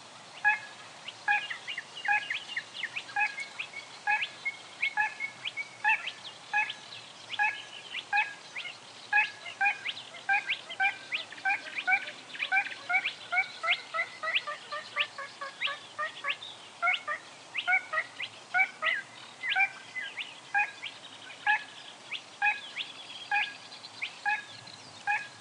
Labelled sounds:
Little Crake (Zapornia parva)
- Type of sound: song